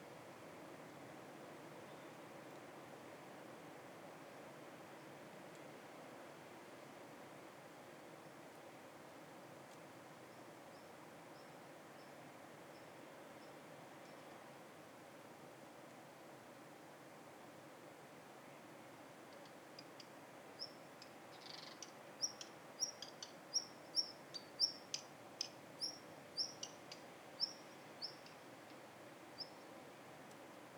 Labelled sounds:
Black Redstart (Phoenicurus ochruros)
- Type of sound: call